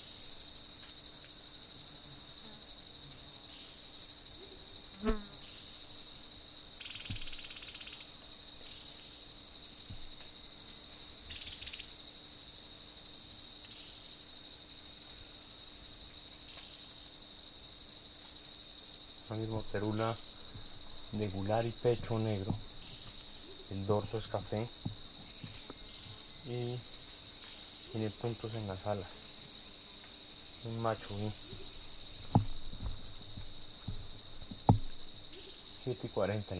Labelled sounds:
Rufous-backed Stipplethroat (Epinecrophylla haematonota)